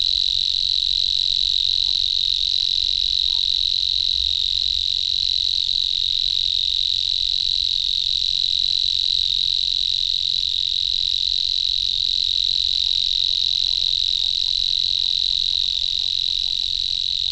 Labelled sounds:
Savi's Warbler (Locustella luscinioides)
- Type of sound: song